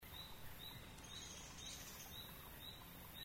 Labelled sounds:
Yellow-headed Manakin (Chloropipo flavicapilla)
- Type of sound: song
- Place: Reserva La Romera, Sabaneta, Antioquia, Colombia
- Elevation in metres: 2000
- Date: 2013-05-16 11:00